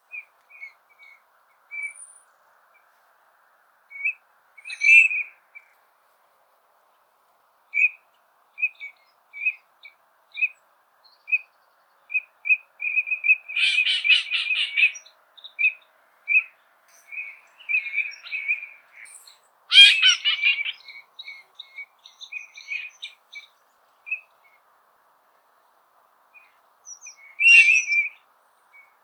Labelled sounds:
Eurasian Teal (Anas crecca)
- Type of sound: call, song
- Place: Lingewaard, Bemmel, Netherlands
- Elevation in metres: 10
- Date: 2022-01-10 11:05